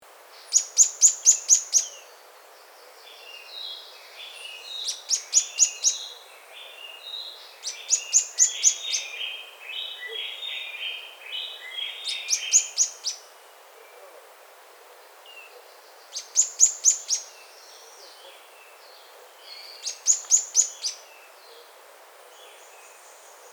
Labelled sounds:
Streaked Xenops (Xenops rutilans)
- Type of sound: song
- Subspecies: heterurus
- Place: R. N. Rio Blanco, Caldas, Colombia
- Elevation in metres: 2600
- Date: 2008-07-19 18:00